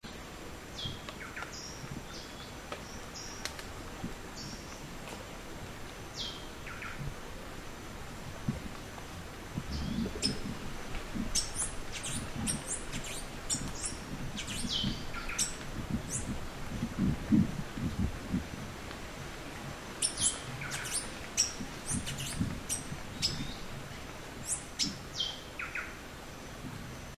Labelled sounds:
Black-throated Hermit (Phaethornis atrimentalis)
- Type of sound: song
- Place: Puerto Lopez, Rio Humea (meta), Colombia
- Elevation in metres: 102
- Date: 2010-10-07 7:11